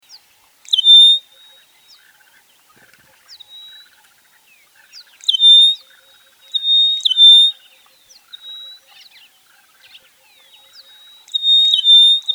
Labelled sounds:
Rosy-patched Bushshrike (Telophorus cruentus)
- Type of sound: song
- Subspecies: hilgerti
- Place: Mega-Soda area, Oromia, Ethiopia
- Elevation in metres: 1500
- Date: 2015-12-21